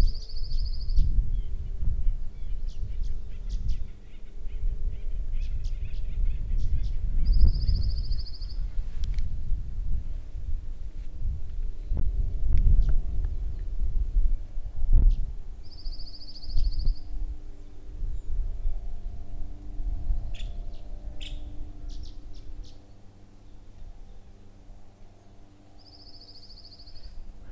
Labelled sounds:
Orange-crowned Warbler (Leiothlypis celata)
- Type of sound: song